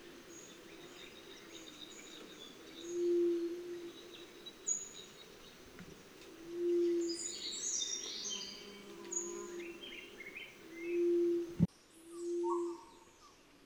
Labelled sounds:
White-faced Quail-Dove (Zentrygon albifacies)
- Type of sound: song